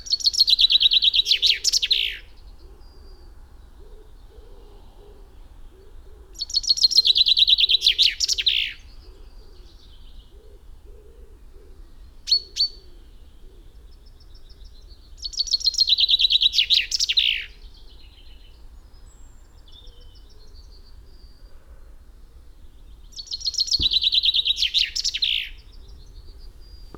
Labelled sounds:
Common Chaffinch (Fringilla coelebs)
- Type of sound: song